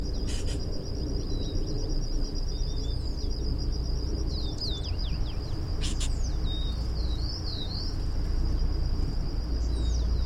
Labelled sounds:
Boucard's Wren (Campylorhynchus jocosus)
- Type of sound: call
- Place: CAmino a los limones Tlayecac Morelos, Mexico
- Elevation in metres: 1400
- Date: 2016-08-08 17:00